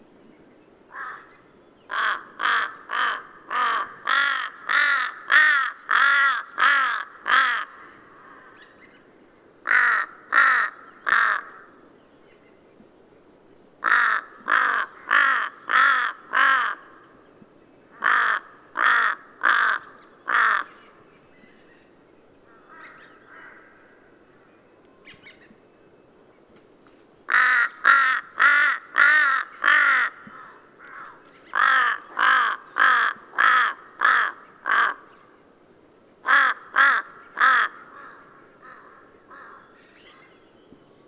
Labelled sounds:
Large-billed Crow (Corvus macrorhynchos)
- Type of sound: call
- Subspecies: intermedius
- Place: Ghorepani, Nepal
- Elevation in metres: 2900
- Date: 2011-03-27 15:00